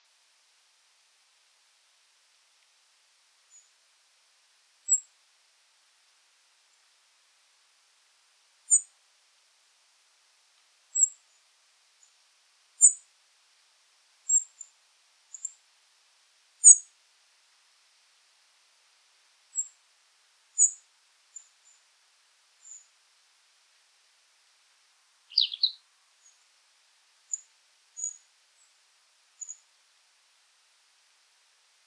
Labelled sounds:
European Robin (Erithacus rubecula)
- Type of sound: flight call, nocturnal flight call
- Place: Arnhem, Arnhem, Gelderland, Netherlands
- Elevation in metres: 10
- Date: 2019-10-23 01:08